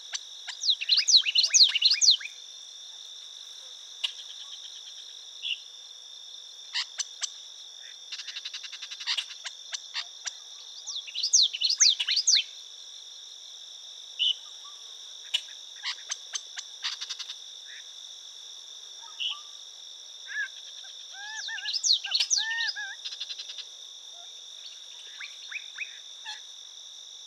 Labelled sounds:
Common Yellowthroat (Geothlypis trichas)
- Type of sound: song